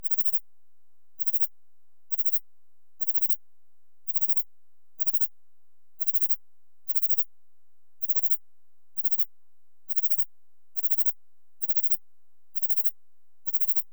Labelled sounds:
Sicilian Bush-cricket (Platycleis concii)
- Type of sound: calling song
- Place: Sicily, Madonie, Piano Battaglia, 2017-08-06 loc2, Italy
- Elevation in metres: 1610
- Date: 2017-08-12 8:30